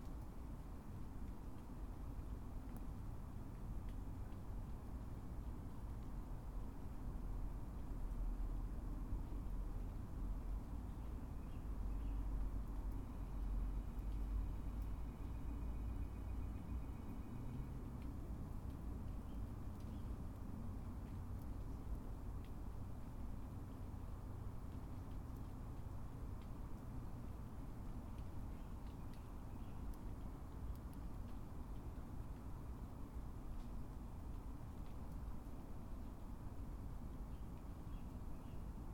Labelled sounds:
Song Thrush (Turdus philomelos)
- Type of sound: dawn song